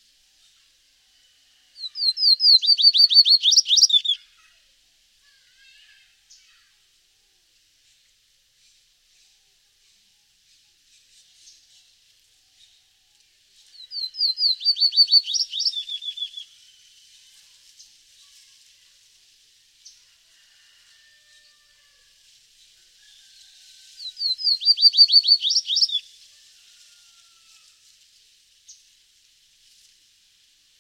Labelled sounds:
Morelet's Seedeater (Sporophila morelleti)
- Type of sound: song